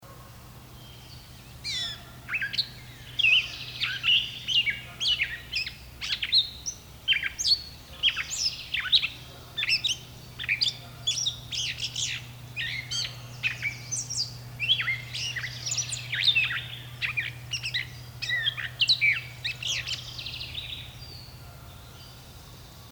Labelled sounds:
Grey Catbird (Dumetella carolinensis)
- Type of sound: call, song
- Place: Watts Flats WMA, Town of Harmony (near Ashville), Chautauqua County, New York, United States
- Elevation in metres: 440
- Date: 2016-05-20 08:15
- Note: In background the following species can be heard: Canada Warbler, Hooded Merganser, Chestnut-sided Warbler, Airplane, Wind, Downy Woodpecker